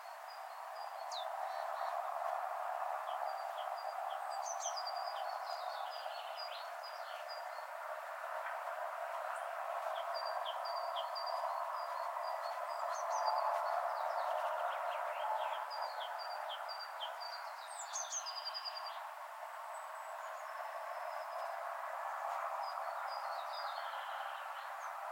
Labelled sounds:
Eurasian Blue Tit (Cyanistes caeruleus)